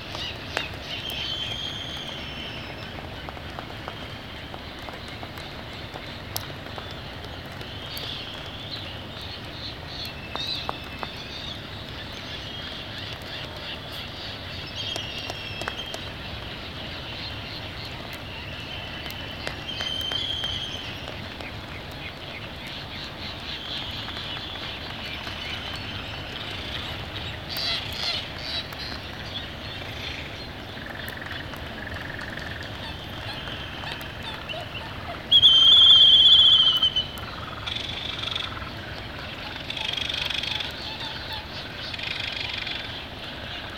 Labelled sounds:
Laysan Albatross (Phoebastria immutabilis)